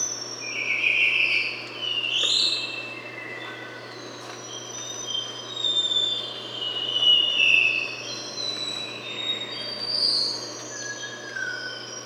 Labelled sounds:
Taiwan Whistling Thrush (Myophonus insularis)
- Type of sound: song
- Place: Nuannuan, Taiwan
- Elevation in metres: 280
- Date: 2020-03-25 05:00